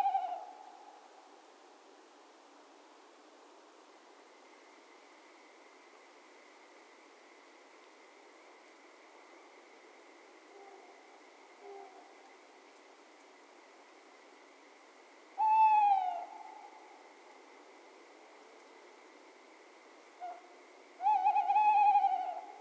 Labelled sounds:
Tawny Owl (Strix aluco)